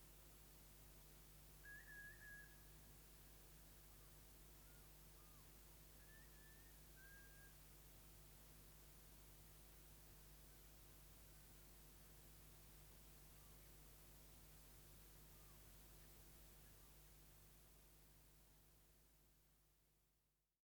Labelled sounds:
Eurasian Curlew (Numenius arquata)
- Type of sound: nocturnal flight call